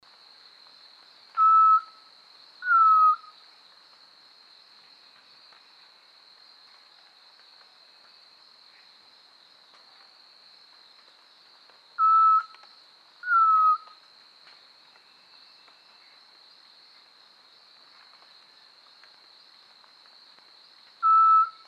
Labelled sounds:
Mindanao Scops Owl (Otus mirus)
- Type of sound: song
- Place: New Bataan, Compostela Valley, Davao Region, Philippines
- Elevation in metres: 1100
- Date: 2020-02-15 05:02